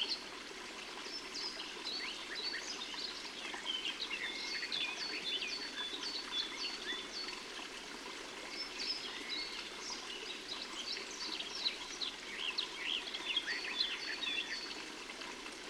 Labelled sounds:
Garden Warbler (Sylvia borin)
- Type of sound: song